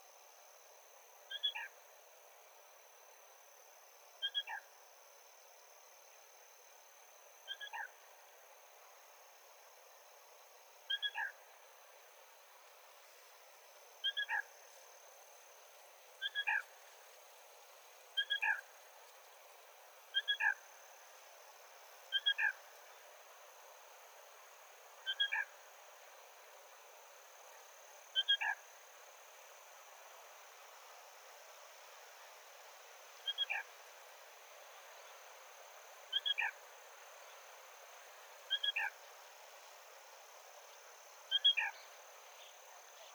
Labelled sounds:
Black Rail (Laterallus jamaicensis)
- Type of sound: song